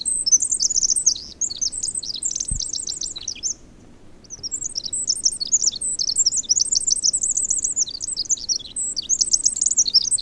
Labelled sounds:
Pacific Wren (Troglodytes pacificus)
- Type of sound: song